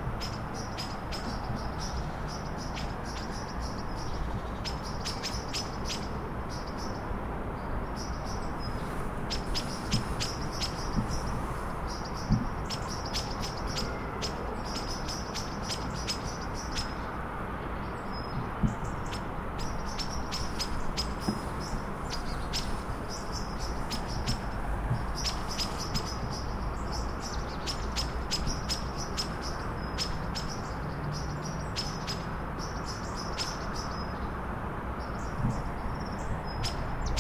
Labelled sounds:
Black-throated Thrush (Turdus atrogularis)
- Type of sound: call